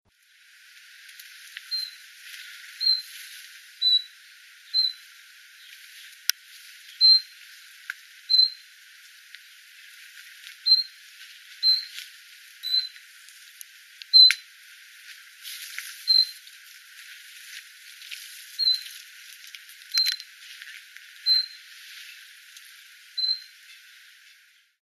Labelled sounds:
Common Chiffchaff (Phylloscopus collybita)
- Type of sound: call
- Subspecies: tristis
- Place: Arles, France
- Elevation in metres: 0
- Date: 2014-02-22 12:00